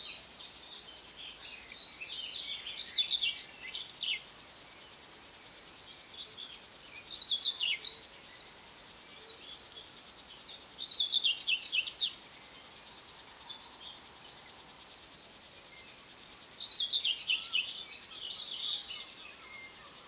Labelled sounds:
River Warbler (Locustella fluviatilis)
- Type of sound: song